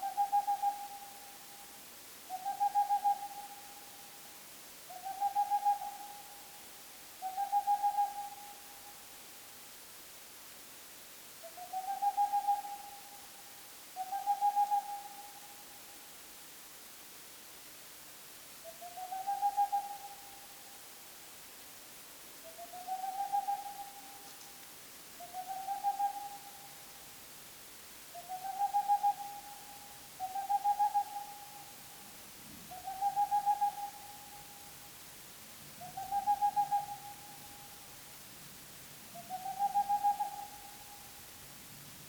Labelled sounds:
Boreal Owl (Aegolius funereus)